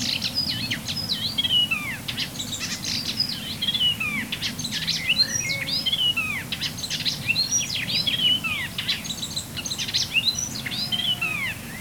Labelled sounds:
Icterine Warbler (Hippolais icterina)
- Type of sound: song